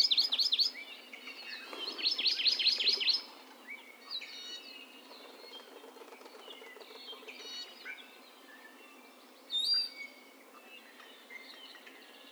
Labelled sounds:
Hawaii Amakihi (Chlorodrepanis virens)
- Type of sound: song